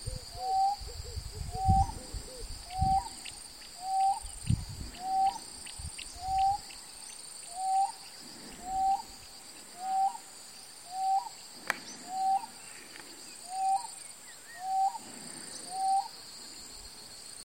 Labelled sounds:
Red-chested Flufftail (Sarothrura rufa)
- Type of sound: call